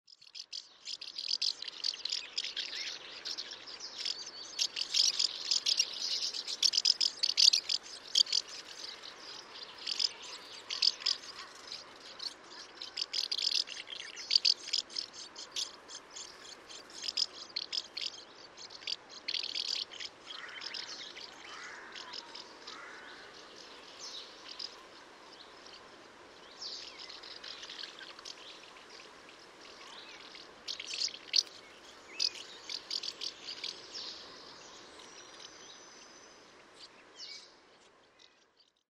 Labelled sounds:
Common House Martin (Delichon urbicum)
- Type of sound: flight call
- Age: adult
- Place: Stora Karlsö, Gotland, Sweden
- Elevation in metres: 0
- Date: 2018-06-18 12:00
- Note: Several birds calling near colony